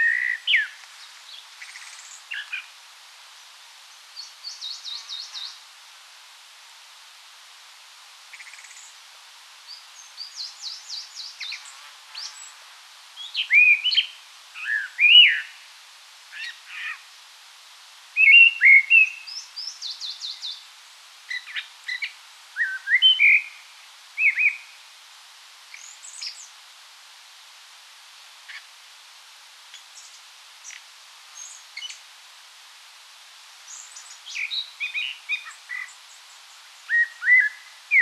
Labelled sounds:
Chinese Thrush (Turdus mupinensis)
- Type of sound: song